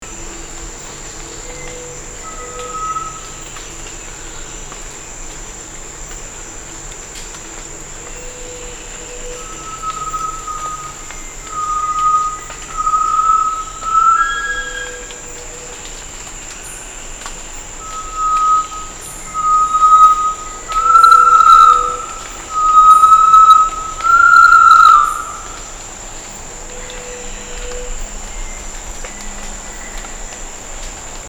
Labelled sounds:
Great Tinamou (Tinamus major)
- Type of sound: song
- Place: Puntarenas, Costa Rica
- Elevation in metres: 30
- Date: 2014-07-25 06:00